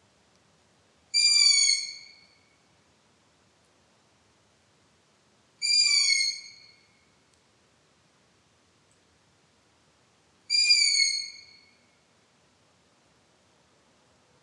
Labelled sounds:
Long-eared Owl (Asio otus)
- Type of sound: begging call